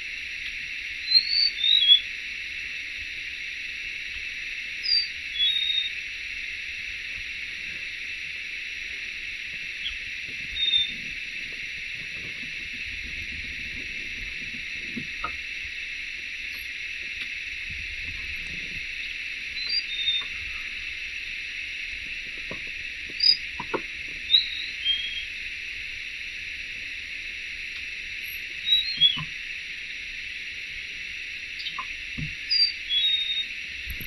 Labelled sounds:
Malaysian Blue Flycatcher (Cyornis turcosus)
- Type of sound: call, song
- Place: Lower Kinabatangan River, Sabah, Borneo, Malaysia
- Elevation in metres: 10
- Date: 2015-04-14 15:30